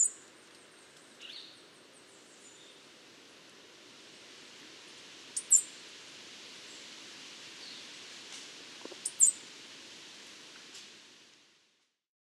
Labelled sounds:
Black-cheeked Warbler (Basileuterus melanogenys)
- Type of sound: call